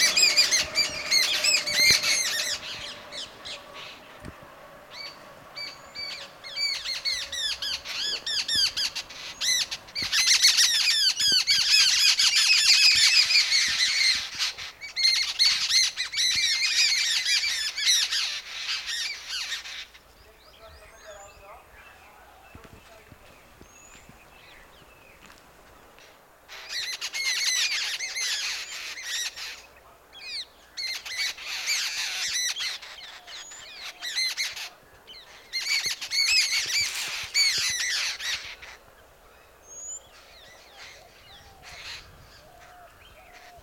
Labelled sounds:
Jungle Babbler (Argya striata)